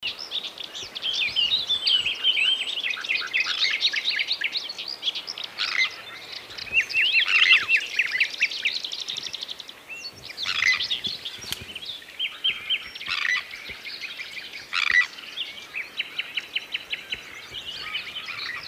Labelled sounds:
Common Nightingale (Luscinia megarhynchos)
- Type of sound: song
- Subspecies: megarhynchos
- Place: Zuidoever Mokbaai, Texel, Netherlands
- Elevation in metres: 4
- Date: 2010-05-01 9:32
- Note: bird seen; same bird as in 61860xc